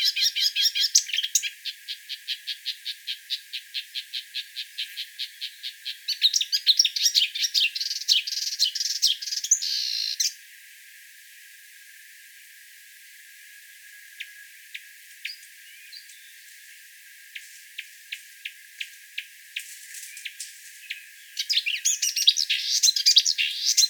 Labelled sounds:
Marsh Warbler (Acrocephalus palustris)